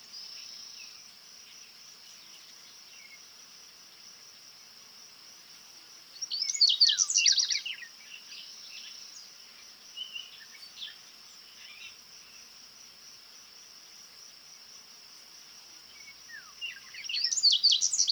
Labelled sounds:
Lazuli Bunting (Passerina amoena)
- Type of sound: song